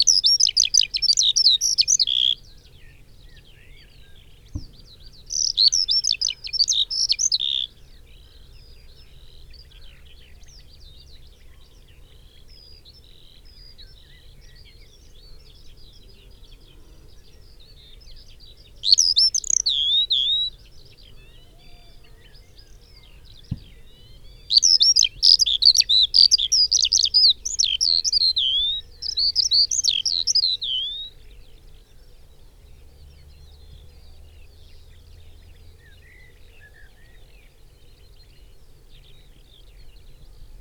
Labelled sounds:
Eurasian Skylark (Alauda arvensis)
- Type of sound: song